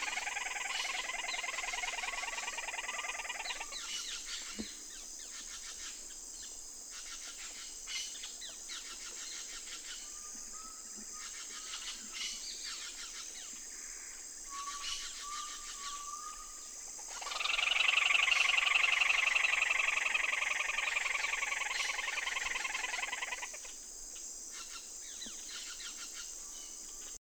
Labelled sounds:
Black-banded Crake (Laterallus fasciatus)
- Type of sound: song